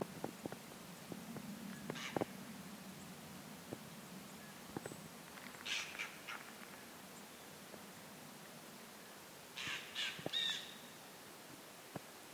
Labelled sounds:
Blue Jay (Cyanocitta cristata)
- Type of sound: call
- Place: Algonquin Highlands, Haliburton County, Ontario, Canada
- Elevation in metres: 380
- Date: 2015-08-29 07:30
- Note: Hawk was being mobbed by and occaisionaly taking runs at a group of Blue Jays. To the point that I wasn't sure who was chasing who. I am assuming the sound was coming from the hawk because it appeared to coincide with one of the sortees it would fly. This lasted for at least 15 minutes in the same tree on the edge of Mixed forest. Observed the same behaviour a day later at a different location (3km away) and have a 5 minute recording of the interaction. It could be the same hawk